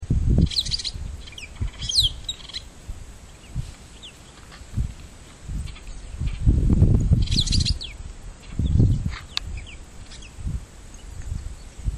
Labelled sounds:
Brown-and-yellow Marshbird (Pseudoleistes virescens)
- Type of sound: flight call
- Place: Banhado do Maçarico region, Rio Grande, Rio Grande do Sul, Brazil
- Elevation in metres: 4
- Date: 2012-06-20 16:00
- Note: Group calling in flight over grassland-wetland mosaic